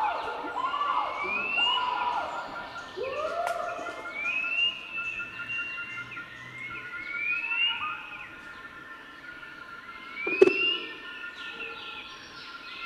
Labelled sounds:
Green-breasted Pitta (Pitta reichenowi)
- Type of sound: display